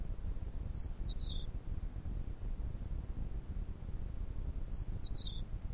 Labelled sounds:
Rufous-naped Lark (Mirafra africana)
- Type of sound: song
- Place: Mara Siria Camp, Mara Triangle, Kenya
- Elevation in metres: 1800
- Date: 2014-10-24 10:00